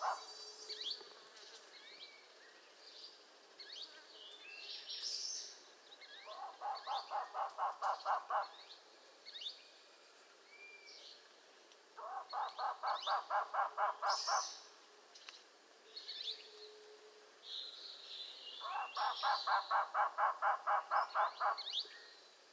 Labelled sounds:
Elegant Trogon (Trogon elegans)
- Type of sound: song